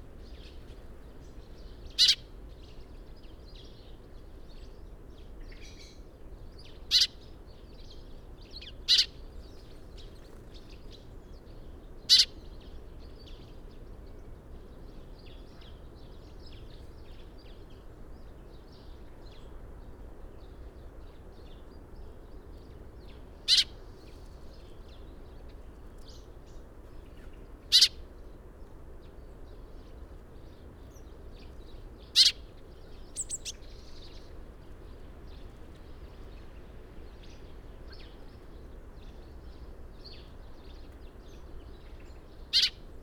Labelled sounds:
Eurasian Tree Sparrow (Passer montanus)